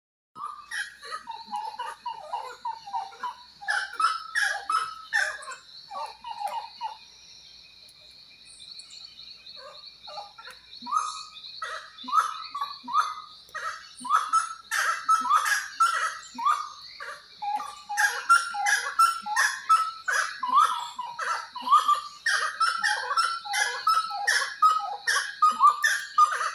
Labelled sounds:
Grey-cowled Wood Rail (Aramides cajaneus)
- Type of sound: song
- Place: El Valle de Antón, Coclé Province, Panama
- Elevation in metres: 600
- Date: 2022-05-19 07:24